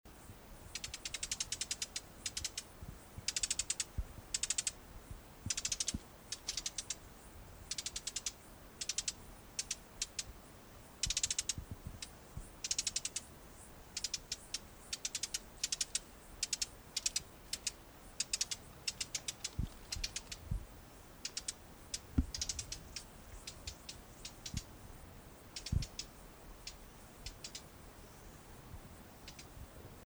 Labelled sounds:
Grey-breasted Wood Wren (Henicorhina leucophrys)
- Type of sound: call
- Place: SE Maldonado, Carchi, Ecuador
- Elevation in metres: 2200
- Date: 1997-08-01 18:20
- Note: Natural scold notes from short scrubby vegetation on steep slope. After playback, bird sang once, then returned to scolding